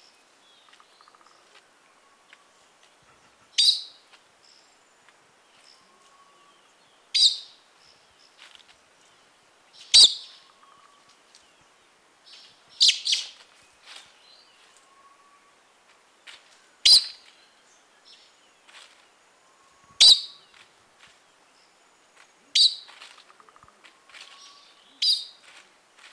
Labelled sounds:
Yellow-billed Blue Magpie (Urocissa flavirostris)
- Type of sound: call